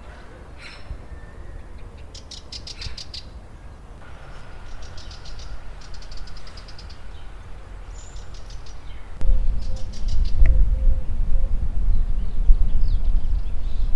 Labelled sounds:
Sardinian Warbler (Curruca melanocephala)